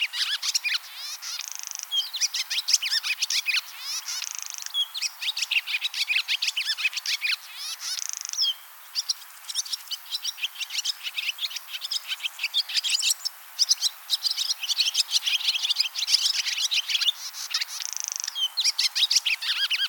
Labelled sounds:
Barn Swallow (Hirundo rustica)
- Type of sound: song
- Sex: female, male
- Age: adult
- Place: Brummen, Brummen, Gelderland, Netherlands
- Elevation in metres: 10
- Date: 2019-08-04 10:30
- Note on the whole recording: Sitting in a group of 20 species on a fence